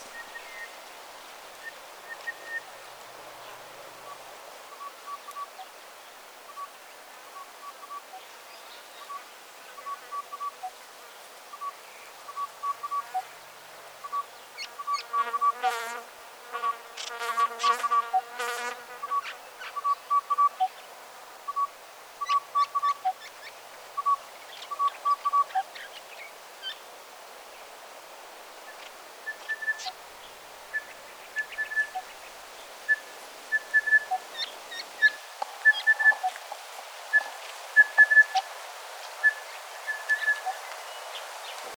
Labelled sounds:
Crested Bellbird (Oreoica gutturalis)
- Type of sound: song